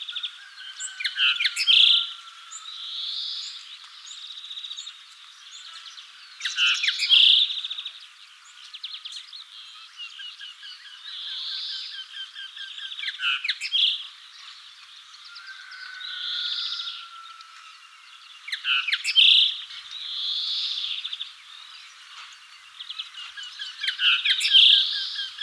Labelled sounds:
Common Linnet (Linaria cannabina)
- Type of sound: song